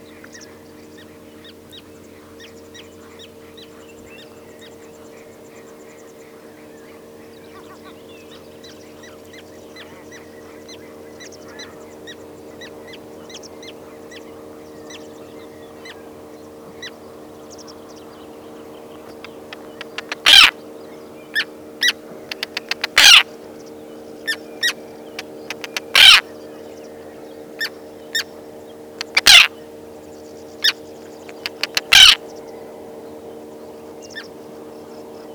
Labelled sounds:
Common Tern (Sterna hirundo)